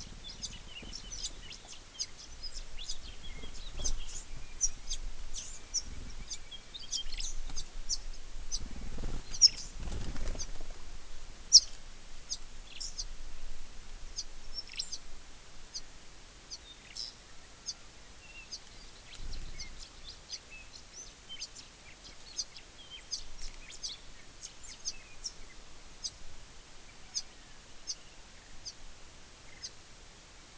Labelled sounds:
Rufous Songlark (Cincloramphus mathewsi)
- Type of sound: song